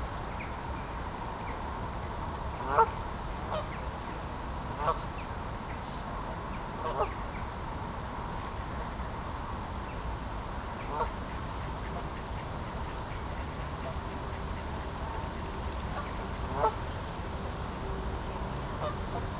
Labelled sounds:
Canada Goose (Branta canadensis)